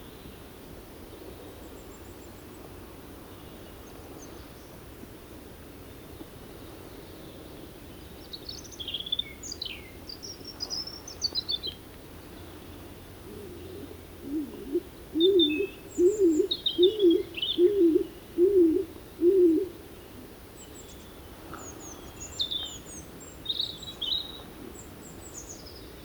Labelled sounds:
Stock Dove (Columba oenas)
- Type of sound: song